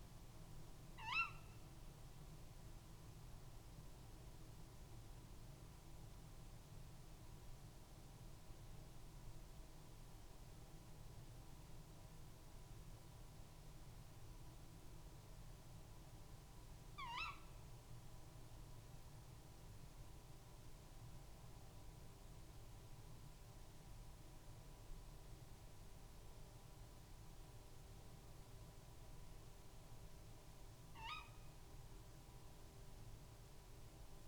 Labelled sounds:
Tawny Owl (Strix aluco)